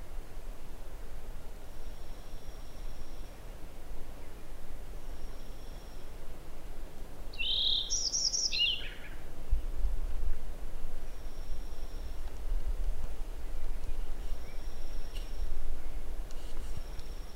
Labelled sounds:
Lincoln's Sparrow (Melospiza lincolnii)
- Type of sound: song